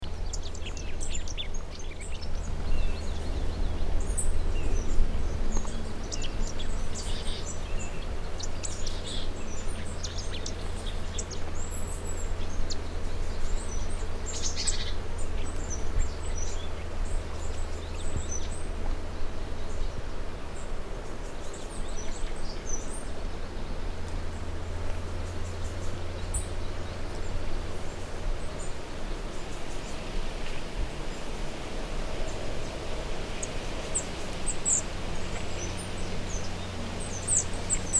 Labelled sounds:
Marsh Tit (Poecile palustris)
- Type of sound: call, song
- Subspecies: brevirostris
- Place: China Maoershan (nr Forest Research Station), Heilongjiang Province, China
- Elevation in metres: 360
- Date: 2012-07-12 09:15